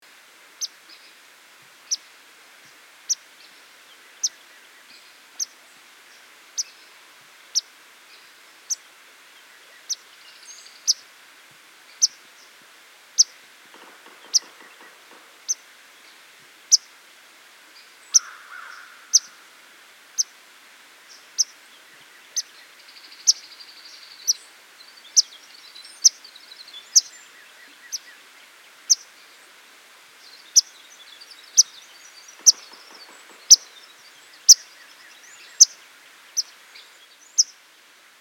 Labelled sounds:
Swamp Sparrow (Melospiza georgiana)
- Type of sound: call
- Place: Miesville Ravine Park Reserve, Goodhue County, Minnesota, United States
- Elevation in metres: 220
- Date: 2014-04-18 08:42